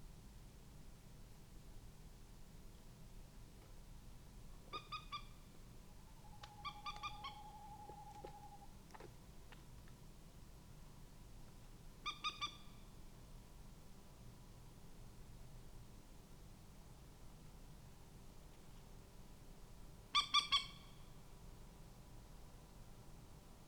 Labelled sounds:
Tawny Owl (Strix aluco)